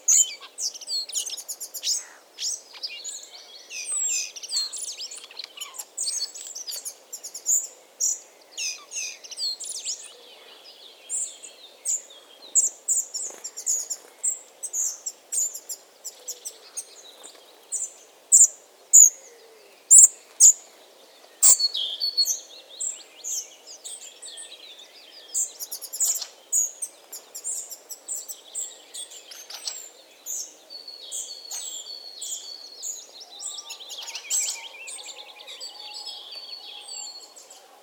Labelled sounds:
Spotted Flycatcher (Muscicapa striata)
- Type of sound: song